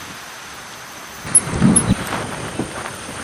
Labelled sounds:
Crested Doradito (Pseudocolopteryx sclateri)
- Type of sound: call
- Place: Rio Grande, Rio Grande do Sul, Brazil
- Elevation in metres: 10
- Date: 2021-11-11 15:09